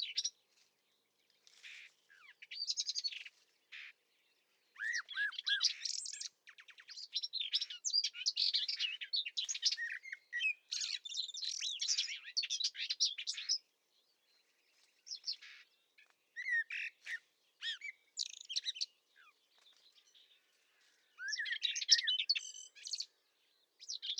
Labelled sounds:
Common Whitethroat (Curruca communis)